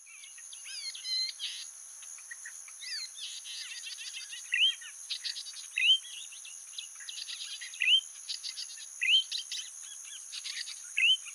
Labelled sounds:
Golden-headed Cisticola (Cisticola exilis)
- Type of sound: song
- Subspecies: equicaudatus
- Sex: male
- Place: That Luang Tai, Vientiane Prefecture, Laos
- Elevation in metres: 170
- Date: 2020-04-05 08:45